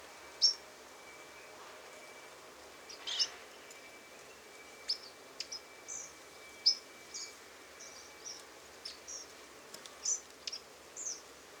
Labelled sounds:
European Pied Flycatcher (Ficedula hypoleuca)
- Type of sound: call
- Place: Île-de-Sein, Finistère, Bretagne, France
- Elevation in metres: 0
- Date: 2020-09-01 08:00